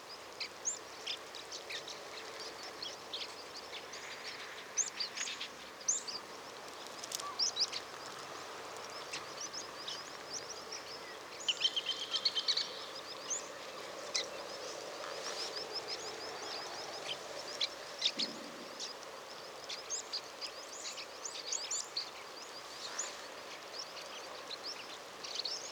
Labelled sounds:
European Rock Pipit (Anthus petrosus)